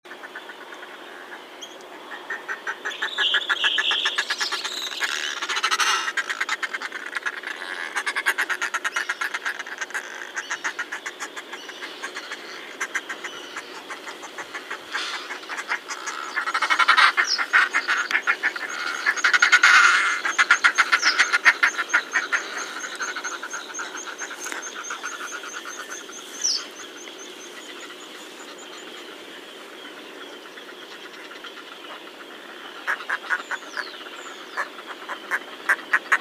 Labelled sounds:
Northern Fulmar (Fulmarus glacialis)
- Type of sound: call
- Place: Vik í Myrdal, Iceland
- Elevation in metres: 10
- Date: 2010-06-08 21:00
- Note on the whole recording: calls of territorial and nesting pairs in colony